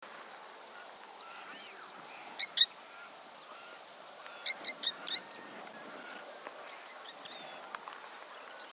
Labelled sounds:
Quailfinch (Ortygospiza atricollis)
- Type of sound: flight call
- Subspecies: digressa
- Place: Benfontijn Gamereserve, Lejweleputswa, Free State, South Africa
- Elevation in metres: 1200
- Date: 2013-01-21